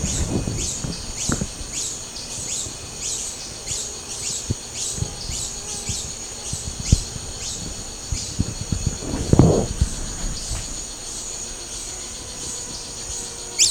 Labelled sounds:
Long-billed Hermit (Phaethornis longirostris)
- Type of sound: song